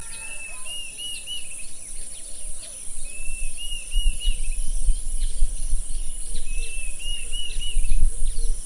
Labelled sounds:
Diederik Cuckoo (Chrysococcyx caprius)
- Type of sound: song
- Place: Toumanguié, Adiaké, Sud-Comoe, Ivory Coast
- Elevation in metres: 50
- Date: 2015-05-01 08:00